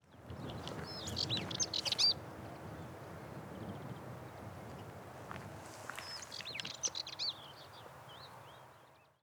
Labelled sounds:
Sardinian Warbler (Curruca melanocephala)
- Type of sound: song
- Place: Salinas da Ribeira do Almargem, Tavira, Faro, Portugal
- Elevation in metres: 0
- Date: 2021-03-17 11:25